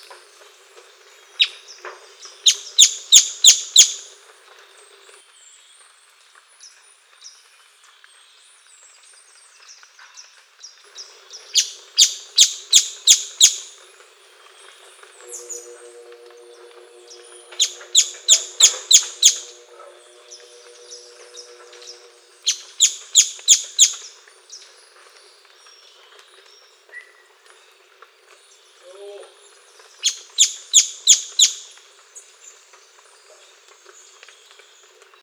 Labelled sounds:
Streak-capped Treehunter (Thripadectes virgaticeps)
- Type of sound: call